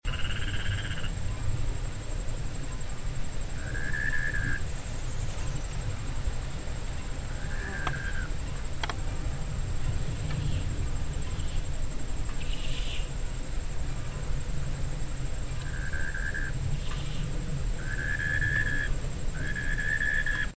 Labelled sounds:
Anhinga (Anhinga anhinga)
- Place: St. Marks NWR, Wakulla County, Florida, United States
- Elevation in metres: 0
- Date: 2017-07-19 13:59
- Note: Recorded along roadside in marsh